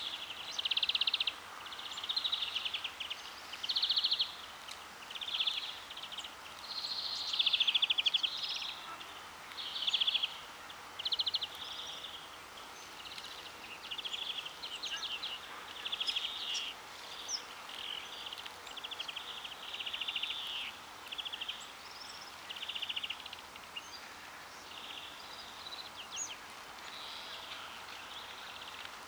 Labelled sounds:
European Greenfinch (Chloris chloris)
- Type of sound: song